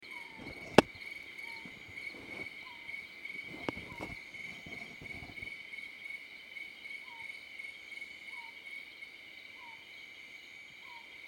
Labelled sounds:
Sao Tome Scops Owl (Otus hartlaubi)
- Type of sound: duet, song
- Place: c. 500 m NW of Ribeira Porco mouth, Príncipe, Sao Tome
- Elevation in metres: 110
- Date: 2017-05-29 20:30
- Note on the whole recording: Recording not modified. Native forest. Corresponds to the holotype and one more individual